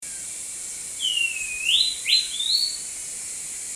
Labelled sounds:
Russet-winged Schiffornis (Schiffornis stenorhyncha)
- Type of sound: song
- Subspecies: stenorhyncha
- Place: AM Colombia El Paujil ProAves reserve, Colombia
- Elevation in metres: 250
- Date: 2012-03-16 10:00